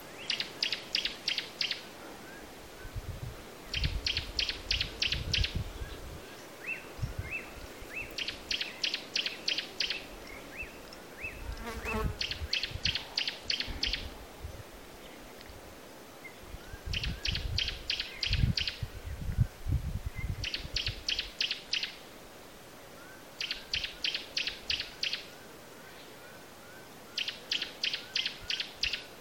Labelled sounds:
Grey-backed Camaroptera (Camaroptera brevicaudata)
- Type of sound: call, song
- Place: Choma, Southern, Zambia
- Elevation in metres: 1400
- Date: 2015-02-11 08:00
- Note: Song of adult given from thicket